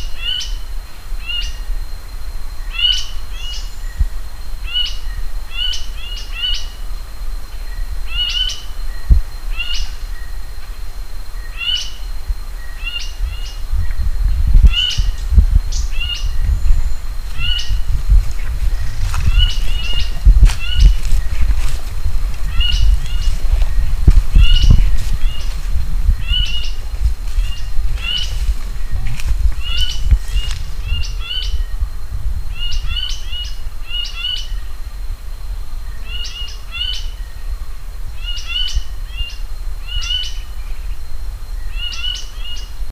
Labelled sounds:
Olive Bulbul (Iole viridescens)
- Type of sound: call